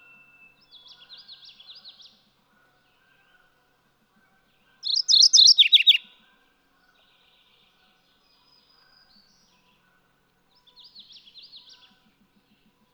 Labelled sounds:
Mourning Warbler (Geothlypis philadelphia)
- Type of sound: song